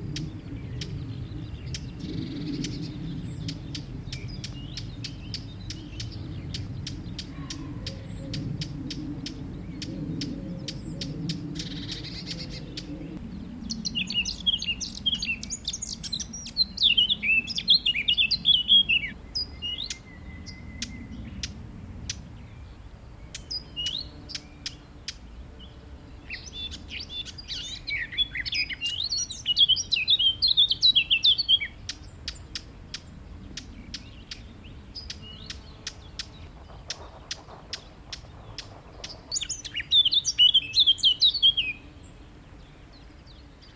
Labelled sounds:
Eurasian Blackcap (Sylvia atricapilla)